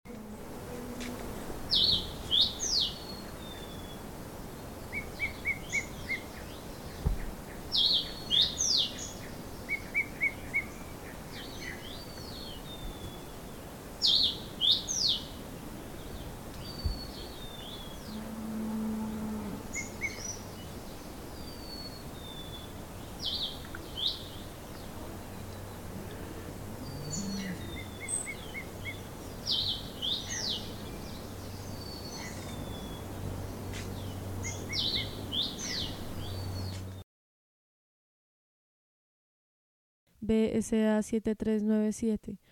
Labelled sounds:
Smoky Bush Tyrant (Myiotheretes fumigatus)
- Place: La Cristalina, Colombia
- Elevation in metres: 3300
- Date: 2002-02-20